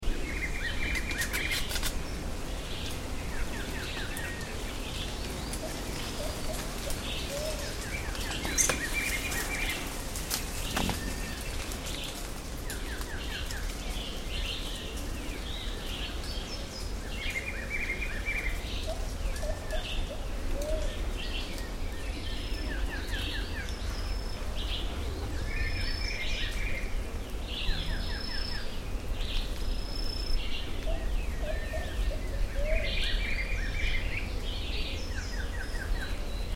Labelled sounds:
Rufous-browed Peppershrike (Cyclarhis gujanensis)
- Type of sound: song
- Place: Piracaia, São Paulo, Brazil
- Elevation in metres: 1100
- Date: 2014-10-01 05:30